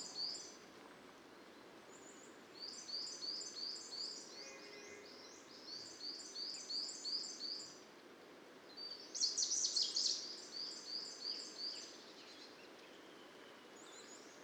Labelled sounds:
Green Warbler (Phylloscopus nitidus)
- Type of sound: song